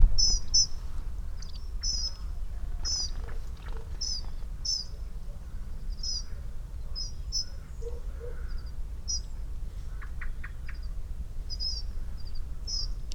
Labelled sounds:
Dunnock (Prunella modularis)
- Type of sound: call, wing beats
- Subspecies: modularis
- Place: Ryedale District, (near West Lutton), North Yorkshire, England, United Kingdom
- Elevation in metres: 90
- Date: 2019-11-26 09:26